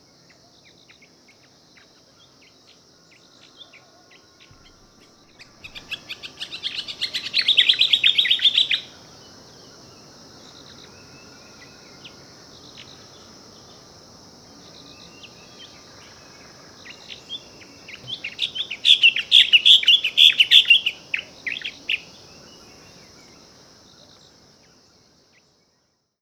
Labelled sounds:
Bronzed Drongo (Dicrurus aeneus)
- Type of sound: song